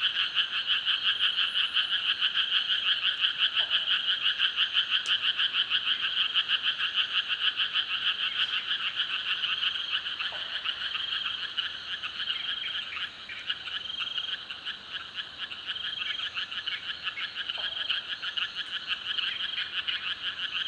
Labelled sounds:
Broad-palmed Frog (Litoria latopalmata)
- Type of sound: advertisement call